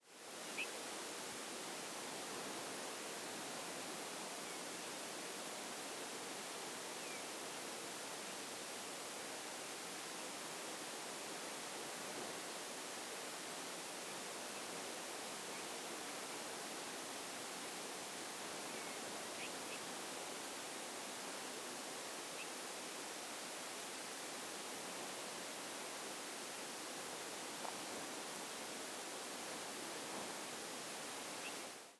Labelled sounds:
Bar-tailed Lark (Ammomanes cinctura)
- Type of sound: call
- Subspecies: zarudnyi
- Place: Shahrebabak, Kerman Province, Iran
- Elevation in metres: 1700
- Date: 2019-12-06 12:00
- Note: A small group feeding on the ground. High-pass filtered (1000Hz, 6dB)